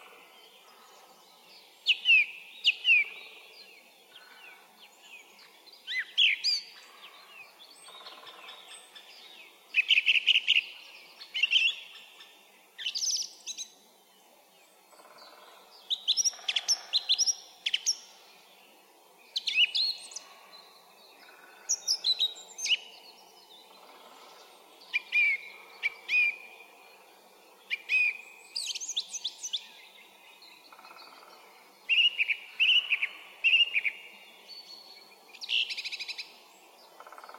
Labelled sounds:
Song Thrush (Turdus philomelos)
- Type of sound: call